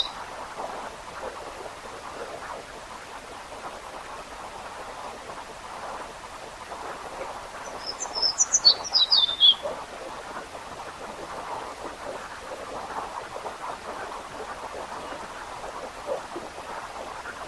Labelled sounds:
Semicollared Flycatcher (Ficedula semitorquata)
- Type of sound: song